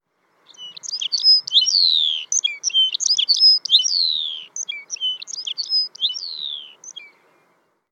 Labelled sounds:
Lapland Longspur (Calcarius lapponicus)
- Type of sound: song
- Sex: male
- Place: Stekenjokk, Lappland, Sweden
- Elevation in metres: 800
- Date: 2020-06-11 04:00